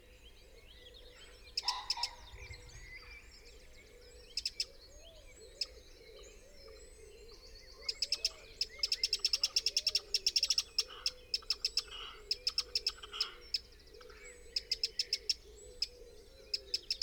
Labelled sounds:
Eurasian Wren (Troglodytes troglodytes)
- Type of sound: call, song
- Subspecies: troglodytes
- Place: Great Britain (near Helperthorpe), North Yorkshire, England, United Kingdom
- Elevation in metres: 80
- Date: 2019-03-25 05:27
- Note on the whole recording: Wren call ... song ... not filtered ... lavalier mic clipped to bush ... background noise